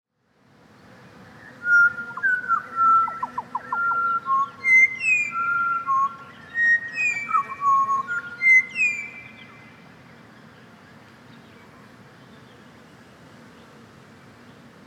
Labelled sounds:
Pied Butcherbird (Cracticus nigrogularis)
- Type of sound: duet, song
- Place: Bimbi, New South Wales, Australia
- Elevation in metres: 480
- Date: 2021-10-09 07:30